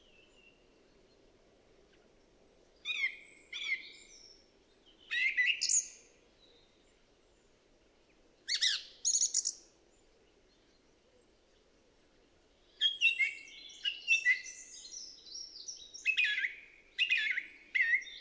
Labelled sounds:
Song Thrush (Turdus philomelos)
- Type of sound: song